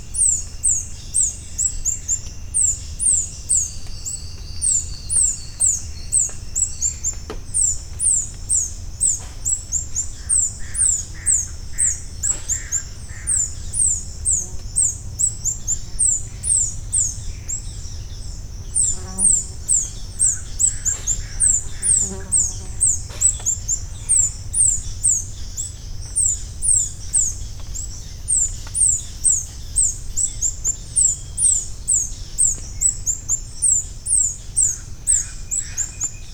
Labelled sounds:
Reddish Hermit (Phaethornis ruber)
- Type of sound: song